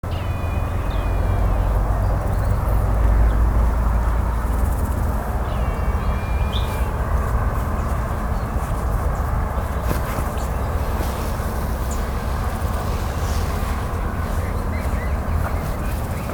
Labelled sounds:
Brahminy Kite (Haliastur indus)
- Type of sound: call
- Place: Bardez (near Calangute), North Goa, Goa, India
- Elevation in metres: 10
- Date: 2013-12-16 10:00